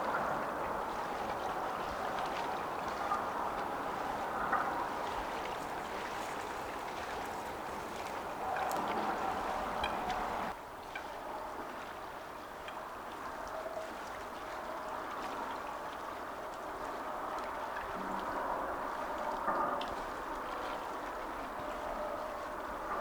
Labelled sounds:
American Coot (Fulica americana)
- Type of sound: call